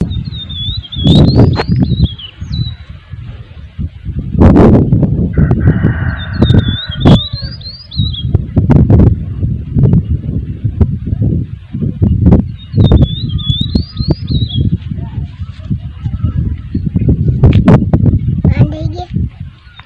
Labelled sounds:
Southern Grosbeak-Canary (Crithagra buchanani)
- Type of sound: song
- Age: adult
- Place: Mandegee farm, oloitoktok, Kenya
- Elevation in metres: 1500
- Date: 2020-09-12 14:22
- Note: another different song in response to bunting like song of XC602344